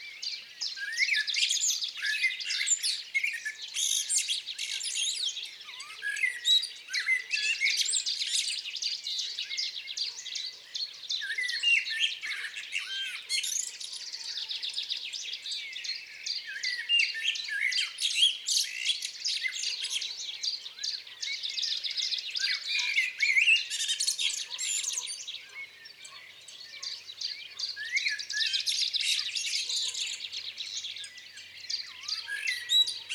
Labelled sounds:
Common Blackbird (Turdus merula)
- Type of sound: song